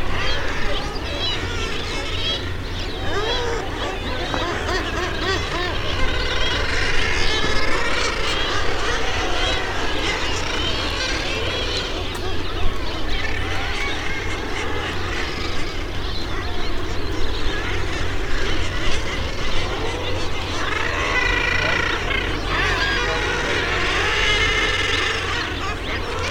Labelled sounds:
Common Murre (Uria aalge)
- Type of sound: call